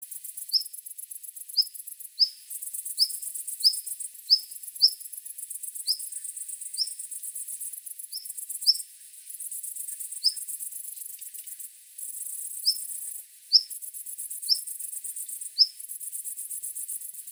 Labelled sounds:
Black Redstart (Phoenicurus ochruros)
- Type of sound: alarm call
- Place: Mława (near Mlawa), Mława County, Masovian Voivodeship, Poland
- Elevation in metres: 140
- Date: 2012-08-20 20:00